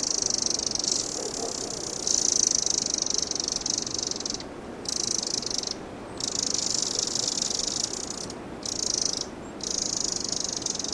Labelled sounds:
Eurasian Wren (Troglodytes troglodytes)
- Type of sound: alarm call